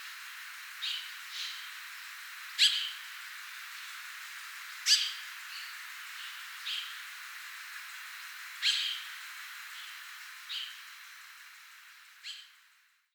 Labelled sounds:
Austral Thrush (Turdus falcklandii)